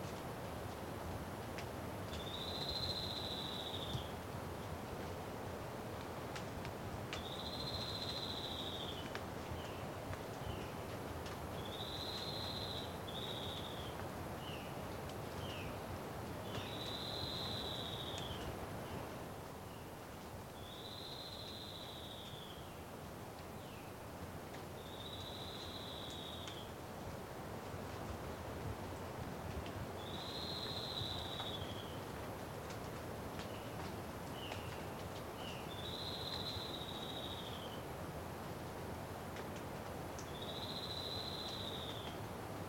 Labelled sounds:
Slaty-crowned Antpitta (Grallaricula nana)
- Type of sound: song